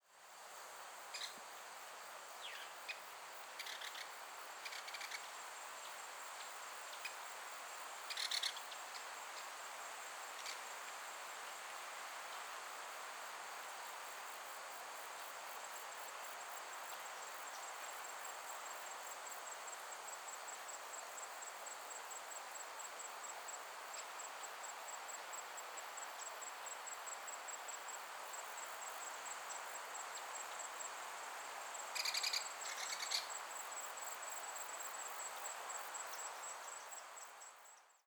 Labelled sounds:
Grey-capped Pygmy Woodpecker (Yungipicus canicapillus)
- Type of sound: call, song
- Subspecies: delacouri
- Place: Kirirom National Park (near Traeng Trayueng), Phnom Sruoch, Kampong Speu Province, Cambodia
- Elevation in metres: 650
- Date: 2023-09-17 10:00